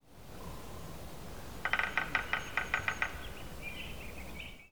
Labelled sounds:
Red-naped Sapsucker (Sphyrapicus nuchalis)
- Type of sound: drumming
- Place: Old La Veta Pass, Huerfano County, Colorado, United States
- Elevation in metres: 2800
- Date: 2016-06-11 16:00
- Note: Drumming from a stand of large aspen trees